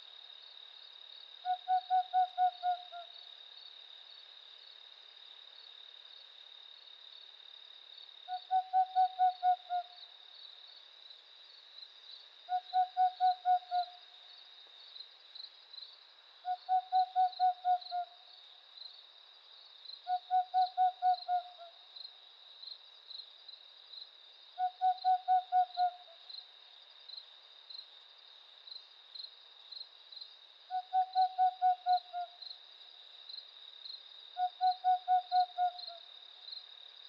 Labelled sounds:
Whiskered Screech Owl (Megascops trichopsis)
- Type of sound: song